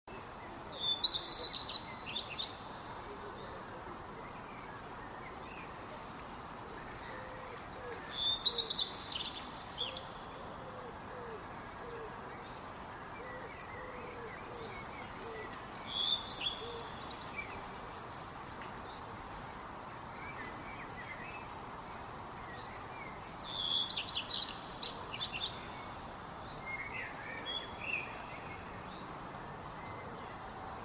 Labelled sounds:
Common Redstart (Phoenicurus phoenicurus)
- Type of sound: song
- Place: Handschuhsheimer Feld, (near Heidelberg), Baden-Württemberg, Germany
- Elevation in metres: 110
- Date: 2019-05-23 18:26